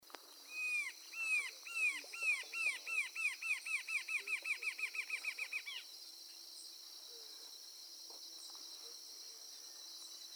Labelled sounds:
Rufous-capped Antshrike (Thamnophilus ruficapillus)
- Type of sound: song
- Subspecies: ruficapillus
- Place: Caetes, Espirito Santo, Brazil
- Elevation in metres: 1150
- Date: 2006-10-26 17:20
- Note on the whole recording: Response to playback from male at edge of cultivated field, about 1.5m up. About 20 min after playback